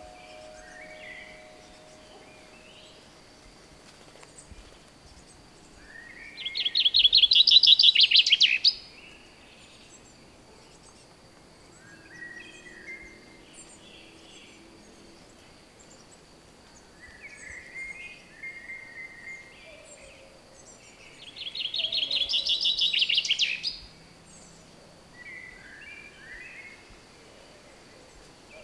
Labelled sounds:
Common Chaffinch (Fringilla coelebs)
- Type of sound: song